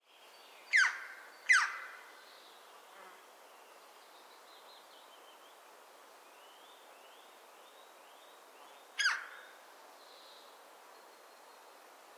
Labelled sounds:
European Green Woodpecker (Picus viridis)
- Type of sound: begging call
- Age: juvenile
- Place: Noteć Forest, Greater Poland Voivodeship, Poland
- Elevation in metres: 70
- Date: 2022-06-08 15:30
- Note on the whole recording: pine forest with a wet fragment, 3 ind. good flying